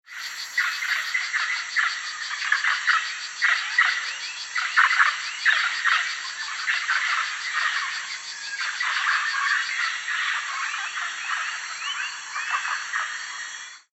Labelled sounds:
Red-lored Amazon (Amazona autumnalis)